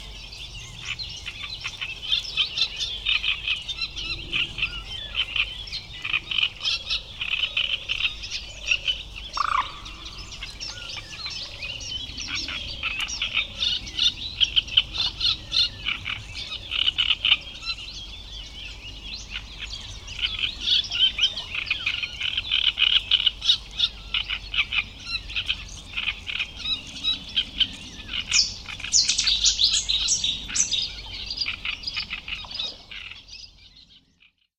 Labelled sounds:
Great Reed Warbler (Acrocephalus arundinaceus)
- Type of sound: song